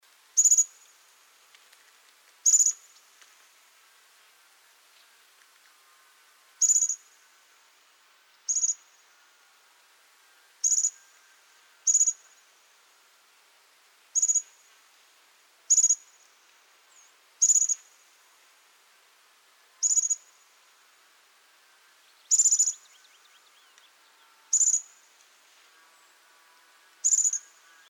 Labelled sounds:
American Bushtit (Psaltriparus minimus)
- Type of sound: call
- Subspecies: melanurus
- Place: Sweetwater River, SDNWR, San Diego County, United States
- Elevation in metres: 90
- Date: 2001-02-03 10:40
- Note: calls of a single bird; for subspecies, see Unitt (2004)